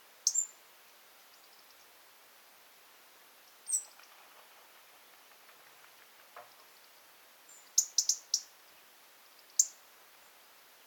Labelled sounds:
European Robin (Erithacus rubecula)
- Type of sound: call